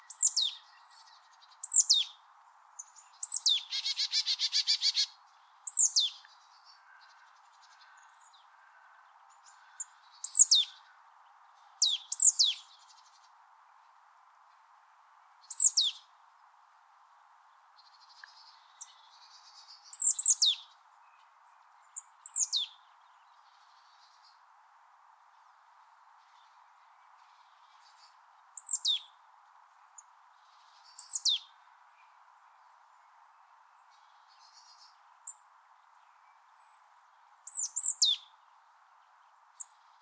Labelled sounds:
Marsh Tit (Poecile palustris)
- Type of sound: call
- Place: Dahme-Spreewald (near Heidesee), Brandenburg, Germany
- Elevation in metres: 40
- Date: 2020-02-28 07:57